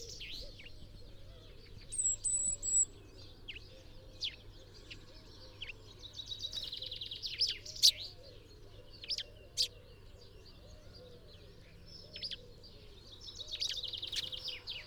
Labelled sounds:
Eurasian Tree Sparrow (Passer montanus)
- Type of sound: call
- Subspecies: montanus
- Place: Ryedale District, (near Helperthorpe), North Yorkshire, England, United Kingdom
- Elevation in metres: 80
- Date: 2020-03-16 06:32